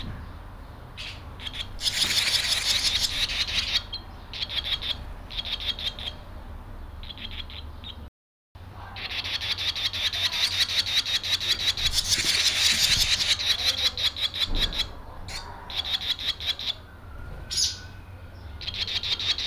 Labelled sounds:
Barn Swallow (Hirundo rustica)
- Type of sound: begging call
- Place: Comarca Metropolitana de Sevilla (near Coria del Río), Sevilla, Andalucía, Spain
- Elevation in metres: 30
- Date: 2021-04-23 10:00